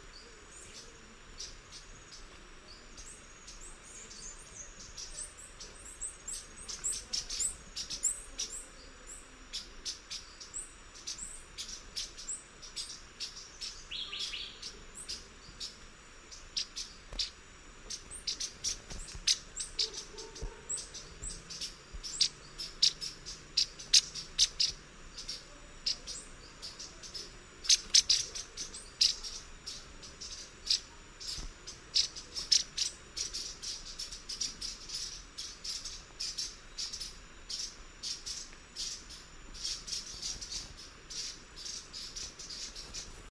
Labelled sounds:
Dusky-faced Tanager (Mitrospingus cassinii)
- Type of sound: song